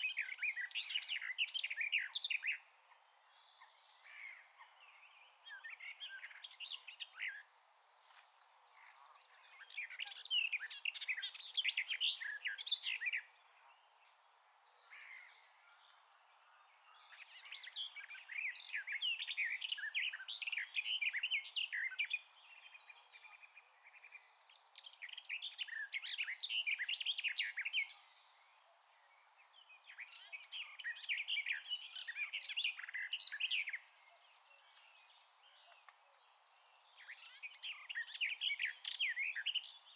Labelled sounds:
Garden Warbler (Sylvia borin)
- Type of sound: song